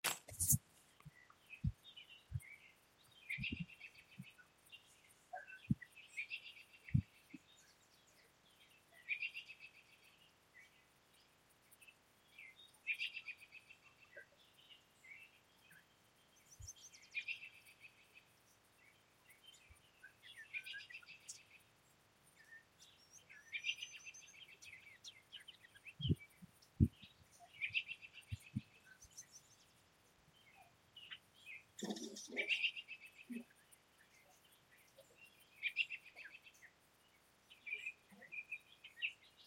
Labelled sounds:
American Robin (Turdus migratorius)
- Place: Wet woods, Tommy Thompson park, Toronto, Ontario, Canada
- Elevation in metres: 80
- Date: 2022-04-30 09:09